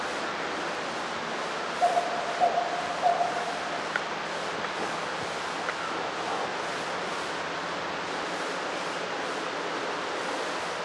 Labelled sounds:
Sungrebe (Heliornis fulica)
- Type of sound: song
- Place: Rio do Coco, Parque Estadual do Cantão, Pium, Tocantins, Brazil
- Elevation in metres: 140
- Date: 2000-01-16 8:30
- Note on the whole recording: DCB 300-3